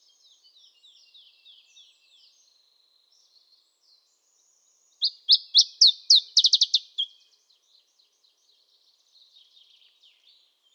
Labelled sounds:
Iberian Chiffchaff (Phylloscopus ibericus)
- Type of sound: song